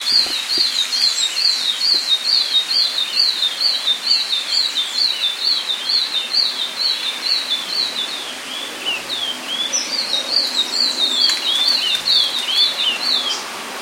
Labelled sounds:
Tropical Gnatcatcher (Polioptila plumbea)
- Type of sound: song
- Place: Kourou, Guatemala, French Guiana
- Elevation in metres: 10
- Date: 2018-11-20 10:00